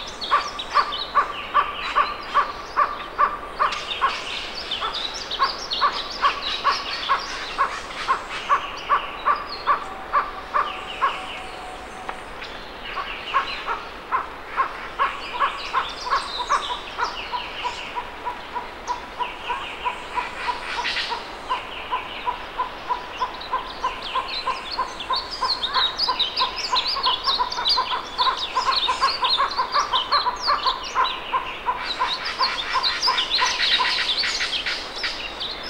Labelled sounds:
Slaty-tailed Trogon (Trogon massena)
- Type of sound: song